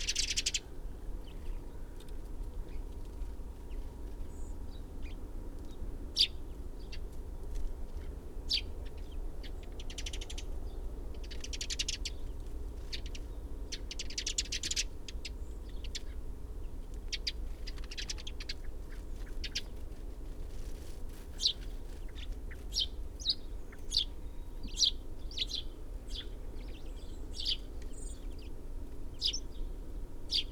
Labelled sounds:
Eurasian Tree Sparrow (Passer montanus)
- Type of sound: call